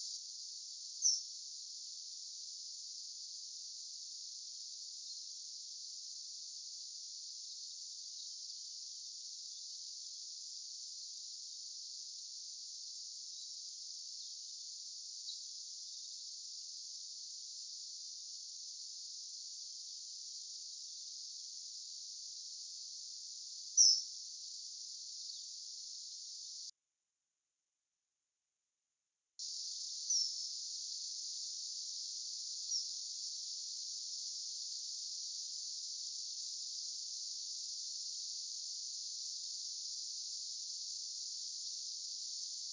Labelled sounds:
Common Kingfisher (Alcedo atthis)
- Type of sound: call
- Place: Siebentischwald, Augsburg, Bavarian Swabia, Bavaria, Germany
- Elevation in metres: 500
- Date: 2016-04-19 10:30